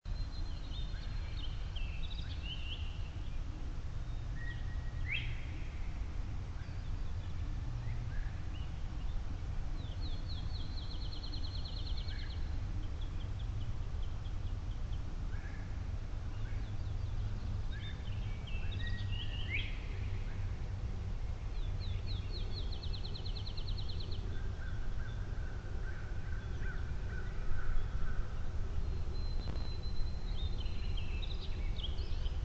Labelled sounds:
Orchard Oriole (Icterus spurius)
- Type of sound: song
- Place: Newton, Baker County, Georgia, United States
- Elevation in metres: 50
- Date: 2017-05-16 08:30
- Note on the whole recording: Recorded autonomously in a small closed canopy longleaf pine plantation surrounded by fields and mature longleaf savannah